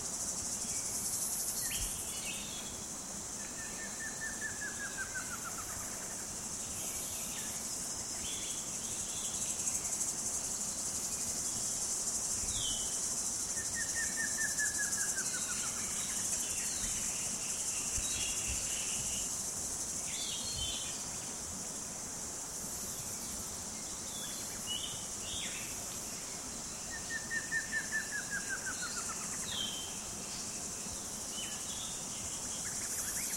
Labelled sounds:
Plain Antvireo (Dysithamnus mentalis)
- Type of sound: song